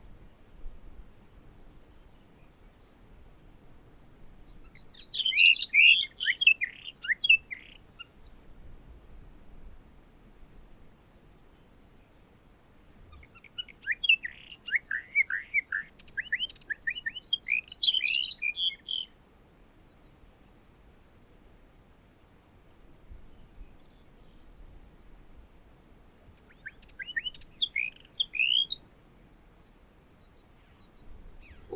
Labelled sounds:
Eastern Orphean Warbler (Curruca crassirostris)
- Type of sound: song